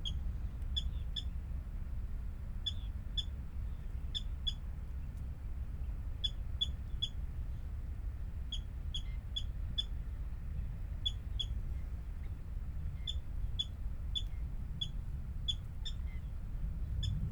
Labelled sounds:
Water Rail (Rallus aquaticus)
- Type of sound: call